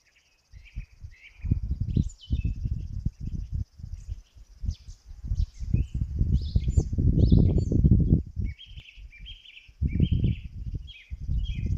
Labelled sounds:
Song Thrush (Turdus philomelos)
- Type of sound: song